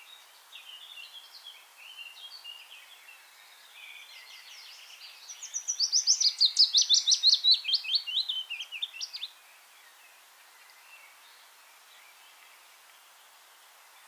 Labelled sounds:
Willow Warbler (Phylloscopus trochilus)
- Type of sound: song